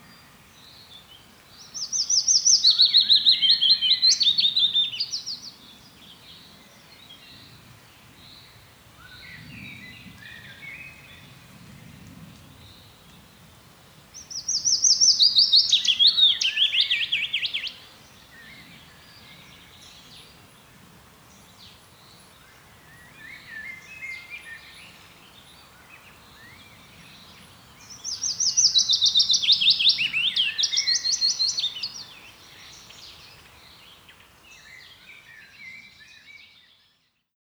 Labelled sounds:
Willow Warbler (Phylloscopus trochilus)
- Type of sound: song